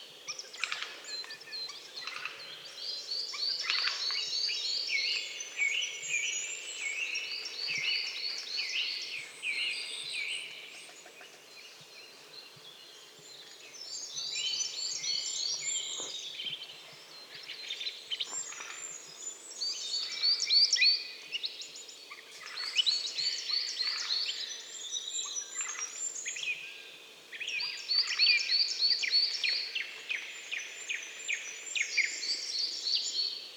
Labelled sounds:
Eurasian Jay (Garrulus glandarius)
- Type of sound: call, song, subsong
- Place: Grande-Rivière Château, Jura, Bourgogne-Franche-Comté, France
- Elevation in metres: 1100
- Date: 2021-03-31 07:30